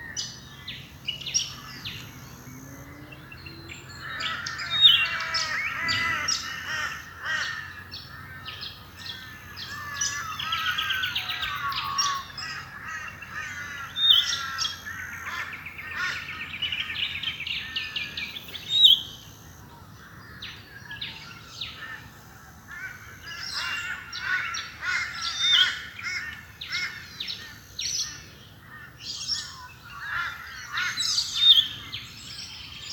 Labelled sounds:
Rufous Whistler (Pachycephala rufiventris)
- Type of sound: call